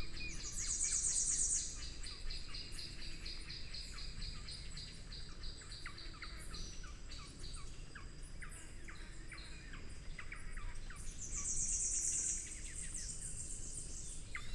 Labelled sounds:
Temminck's Seedeater (Sporophila falcirostris)
- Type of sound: song